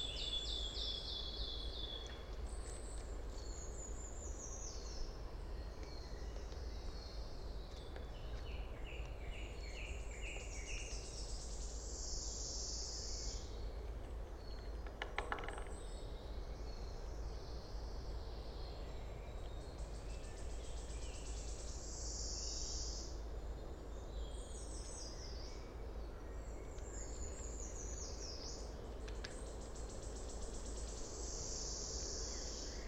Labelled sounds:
Great Spotted Woodpecker (Dendrocopos major)
- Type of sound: drumming